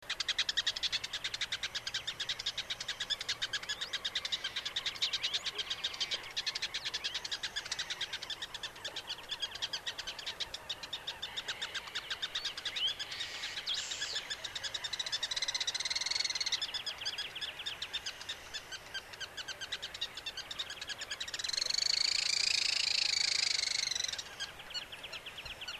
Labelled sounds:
Des Murs's Wiretail (Sylviorthorhynchus desmurii)
- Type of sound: call, alarm call
- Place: Chile Temuco, Araucanía, Chile
- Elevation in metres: 115